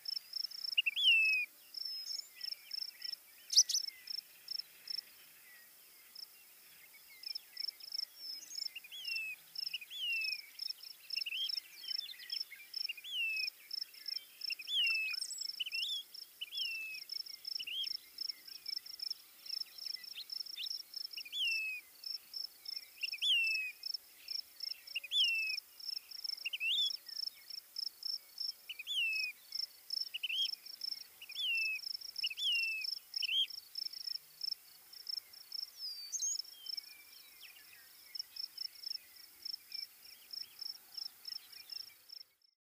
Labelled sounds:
Say's Phoebe (Sayornis saya)
- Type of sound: song